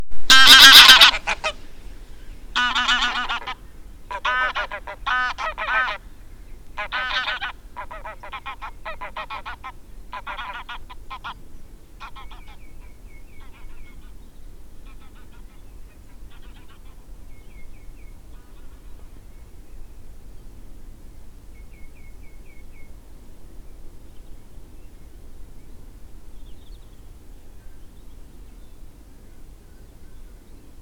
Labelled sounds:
Greylag Goose (Anser anser)
- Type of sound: call, flight call
- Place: Dervaig, Argyll and Bute, Scotland, United Kingdom
- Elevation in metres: 0
- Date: 2013-04-15 20:27
- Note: Greylag goose calls ... not filtered ... parabolic ... windy ... first 5 secs is a bit loud ... flying in